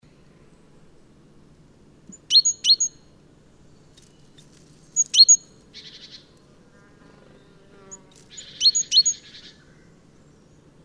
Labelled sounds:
Great Tit (Parus major)
- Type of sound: call
- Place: Navàs, El Bages, Catalunya, Spain
- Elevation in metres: 550
- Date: 2019-06-09 09:00